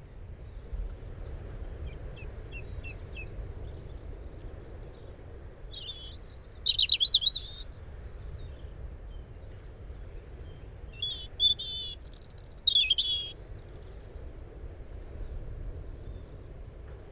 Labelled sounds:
European Robin (Erithacus rubecula)
- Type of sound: song